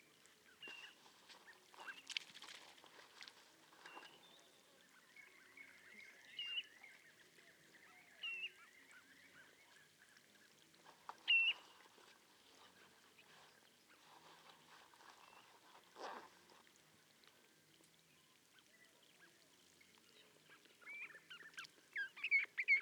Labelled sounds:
Common Ringed Plover (Charadrius hiaticula)